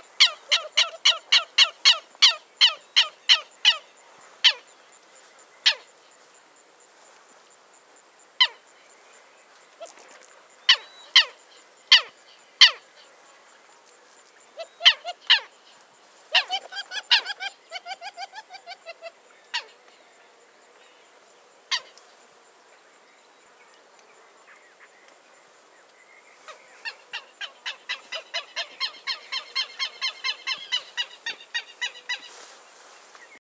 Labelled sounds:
Southern Lapwing (Vanellus chilensis)
- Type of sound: call